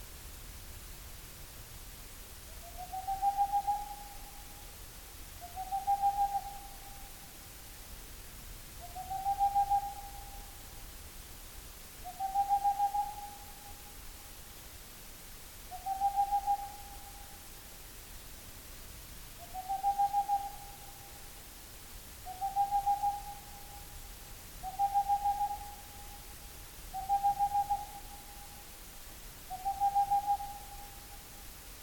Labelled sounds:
Boreal Owl (Aegolius funereus)
- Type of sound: song